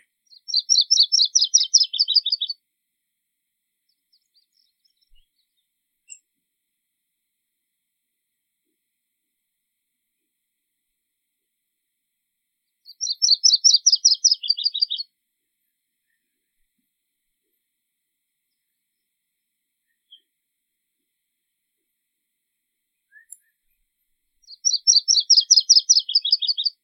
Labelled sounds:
Virginia's Warbler (Leiothlypis virginiae)
- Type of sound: song
- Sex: male
- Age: adult
- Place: Wyman Canyon, Inyo County, California, United States
- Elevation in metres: 2400
- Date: 2019-05-24 12:00
- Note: Riparian Area Tascam DR-05 Audacity